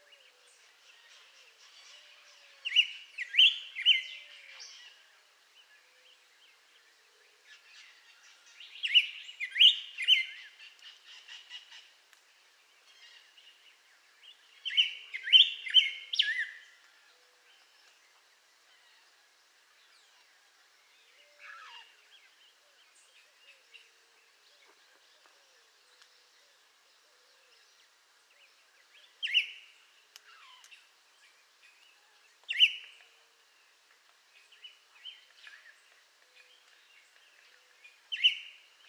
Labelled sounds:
Yellow Grosbeak (Pheucticus chrysopeplus)
- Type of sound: song